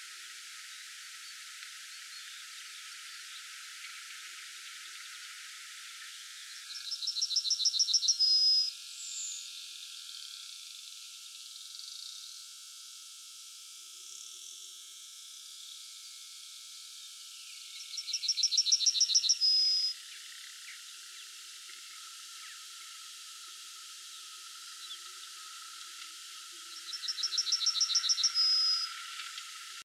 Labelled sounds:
Yellowhammer (Emberiza citrinella)
- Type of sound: song